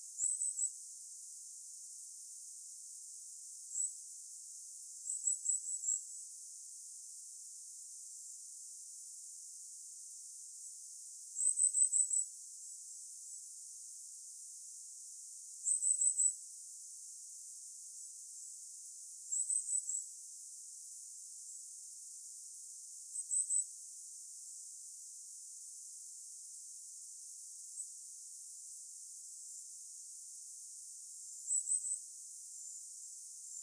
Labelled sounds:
Goldcrest (Regulus regulus)
- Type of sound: call